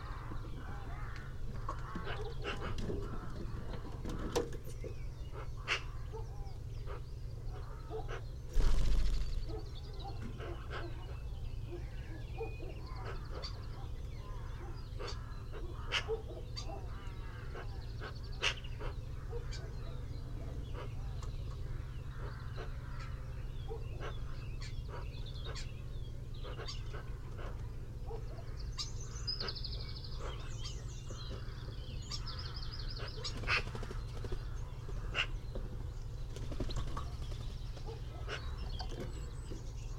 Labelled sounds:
Eurasian Magpie (Pica pica)
- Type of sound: call